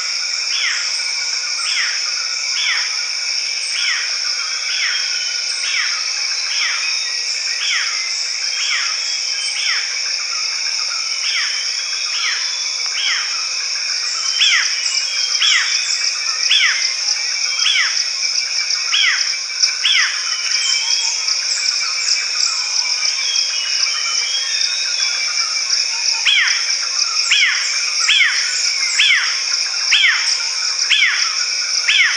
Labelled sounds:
Sjöstedt's Greenbul (Baeopogon clamans)
- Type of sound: call